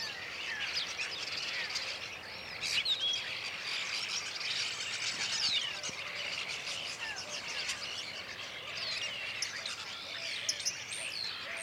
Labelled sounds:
Spotless Starling (Sturnus unicolor)
- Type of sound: call